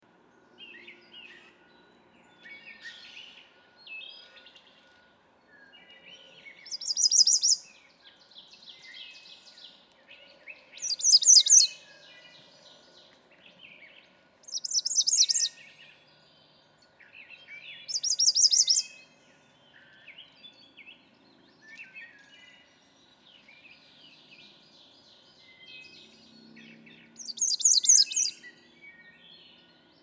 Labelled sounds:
American Redstart (Setophaga ruticilla)
- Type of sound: song
- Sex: male
- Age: adult
- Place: Hudson (near Nashua), Hillsborough County, New Hampshire, United States
- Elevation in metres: 70
- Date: 2020-05-21 07:30